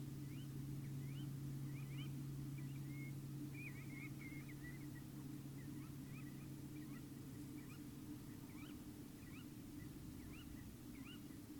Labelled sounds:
Red Knot (Calidris canutus)
- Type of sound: nocturnal flight call
- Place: Ireland (near Waterford), Kilkenny, County Kilkenny, Ireland
- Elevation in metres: 40
- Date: 2020-10-15 02:23